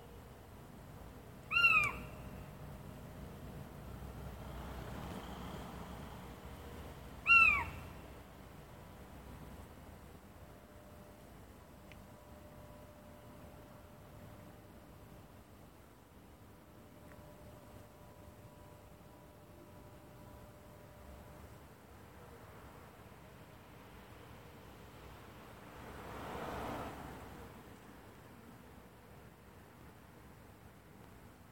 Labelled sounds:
Eurasian Scops Owl (Otus scops)
- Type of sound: alarm call